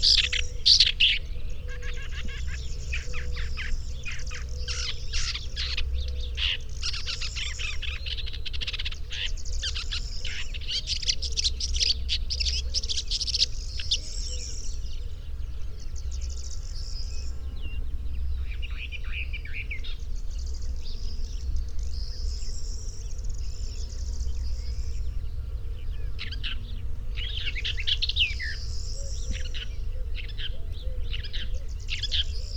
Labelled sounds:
Woodchat Shrike (Lanius senator)
- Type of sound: song